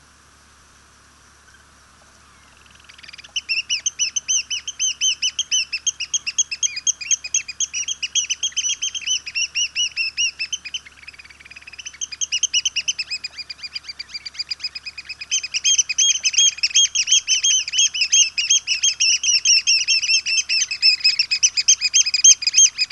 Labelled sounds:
Eurasian Oystercatcher (Haematopus ostralegus)
- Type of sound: flight call
- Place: Ballycotton, County Cork, Ireland
- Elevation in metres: 0
- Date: 2022-07-27 07:00